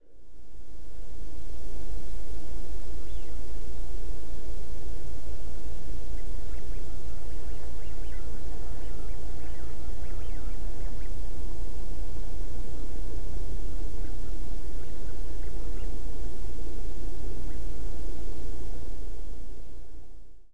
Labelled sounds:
Eurasian Wigeon (Mareca penelope)
- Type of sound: nocturnal flight call
- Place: Landsort, Nynäshamn Municipality, Stockholms län, Sweden
- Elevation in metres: 10
- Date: 2021-04-28 23:00
- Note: Migrating group at night